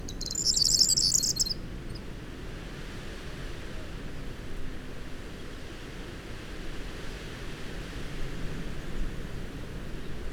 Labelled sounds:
Corn Bunting (Emberiza calandra)
- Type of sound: song
- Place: Ryedale District (near Helperthorpe), North Yorkshire, England, United Kingdom
- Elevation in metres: 80
- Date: 2018-04-30 05:56